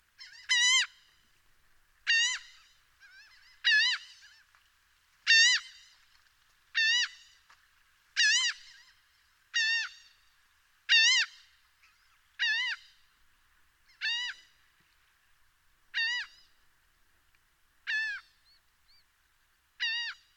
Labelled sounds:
Laughing Gull (Leucophaeus atricilla)
- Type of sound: flight call
- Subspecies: megalopterus
- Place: Paredones, Ahome, Sinaloa, Mexico
- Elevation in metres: 0
- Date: 2020-06-25 20:00